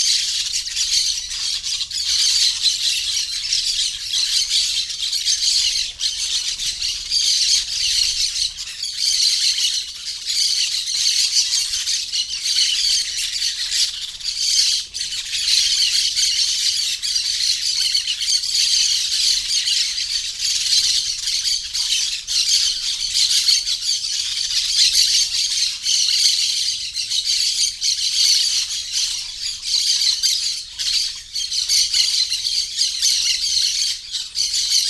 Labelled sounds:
Yellow-chevroned Parakeet (Brotogeris chiriri)
- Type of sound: song